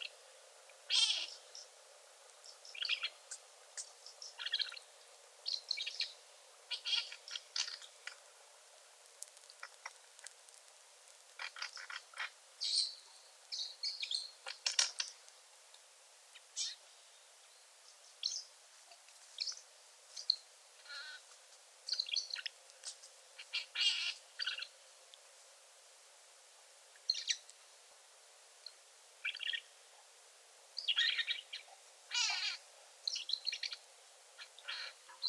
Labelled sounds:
Great Grey Shrike (Lanius excubitor)